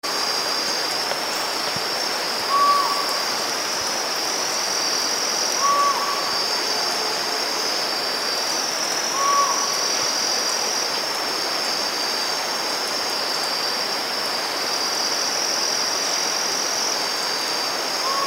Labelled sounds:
Collared Forest Falcon (Micrastur semitorquatus)
- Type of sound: song
- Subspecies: naso
- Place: Gamboa, Colon province, Panama
- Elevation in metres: 300
- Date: 2009-01-25
- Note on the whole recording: Started singing in early predawn light